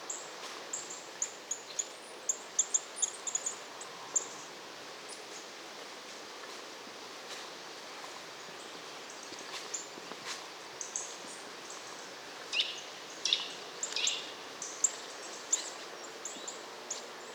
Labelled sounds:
Eurasian Nuthatch (Sitta europaea)
- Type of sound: flight call
- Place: Dampierre-en-Yvelines, Yvelines, Île-de-France, France
- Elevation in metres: 100
- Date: 2020-01-25 09:00